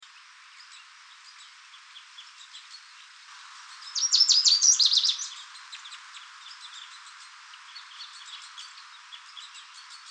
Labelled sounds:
Lazuli Bunting (Passerina amoena)
- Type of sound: song
- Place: McKinney Rd, Oliver, British Columbia, Canada
- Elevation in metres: 600
- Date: 2015-05-23 12:00